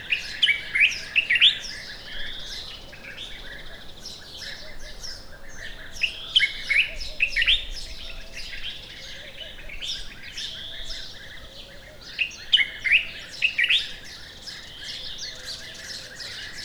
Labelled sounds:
Common Bulbul (Pycnonotus barbatus)
- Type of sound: song